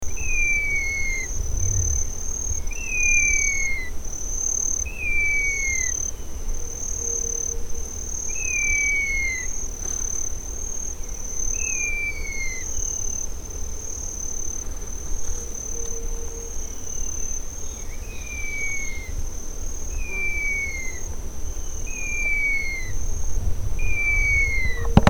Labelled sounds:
Tufted Antshrike (Mackenziaena severa)
- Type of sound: song
- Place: Forestal Belga (Cruce Caballero), San Pedro, Misiones, Argentina
- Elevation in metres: 420
- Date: 2019-10-10 10:00
- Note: BLL512-73 "AVES ARGENTINAS/AOP Inventario Fauna"